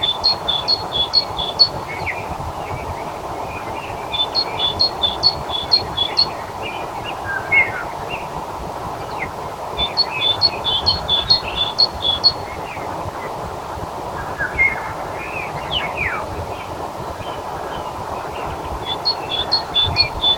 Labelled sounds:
Great Tit (Parus major)
- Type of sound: song